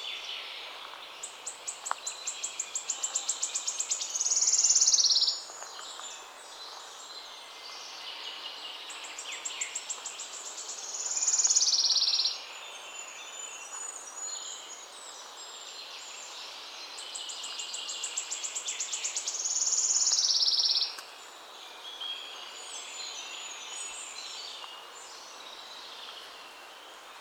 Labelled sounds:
Wood Warbler (Phylloscopus sibilatrix)
- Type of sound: song